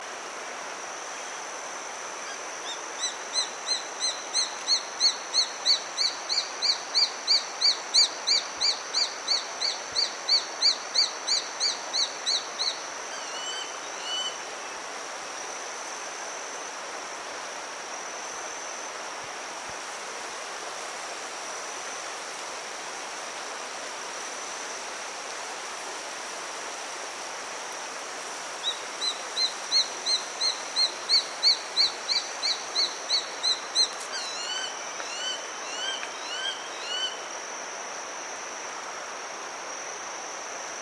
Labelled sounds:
Variable Goshawk (Accipiter hiogaster)
- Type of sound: song
- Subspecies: polionotus
- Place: Mt Waiwuli near Letwurung, East Babar, Maluku Barat Daya, Maluku, Indonesia
- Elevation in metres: 220
- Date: 2011-08-13 13:00